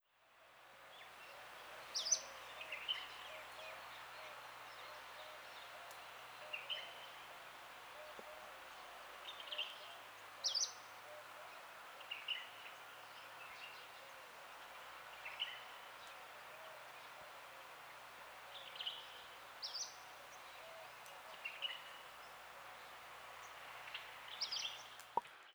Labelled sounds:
Hume's Leaf Warbler (Phylloscopus humei)
- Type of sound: call
- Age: adult
- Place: Mushreef Palace Gardens, United Arab Emirates
- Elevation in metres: 0
- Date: 2023-12-03 10:00
- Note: Bird found on 30 Nov still present in same trees, calling back in response to playback. Same bird as featured in XC845356 and in XC845358